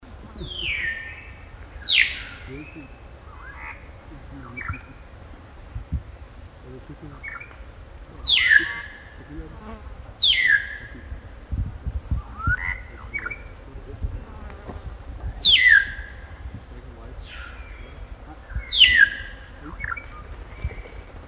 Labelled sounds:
Long-tailed Myna (Mino kreffti)
- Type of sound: call
- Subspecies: kreffti
- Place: Mt Austen, Guadalcanal, Solomon Islands
- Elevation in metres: 360
- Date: 2006-11-19 10:50
- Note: Tape ref. B 277-279, -281